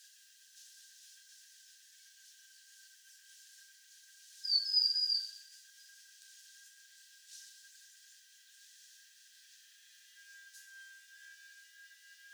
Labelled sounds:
Scrub Euphonia (Euphonia affinis)
- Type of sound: call